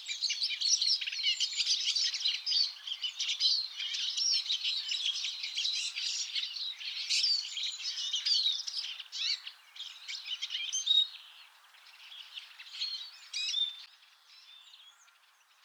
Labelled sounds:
Eurasian Siskin (Spinus spinus)